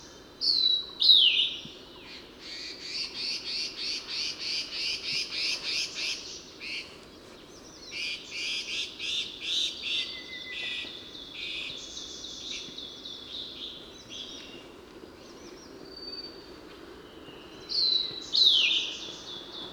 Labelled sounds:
Steere's Liocichla (Liocichla steerii)
- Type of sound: call, song
- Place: Nanheng, Taiwan
- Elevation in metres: 1500
- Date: 2020-04-15 06:30